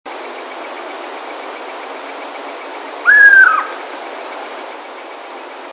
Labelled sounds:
Hodgson's Frogmouth (Batrachostomus hodgsoni)
- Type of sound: song
- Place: Kanpetlet, Mindat, Chin State, Myanmar
- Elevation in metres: 2130
- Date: 2018-04-03 19:30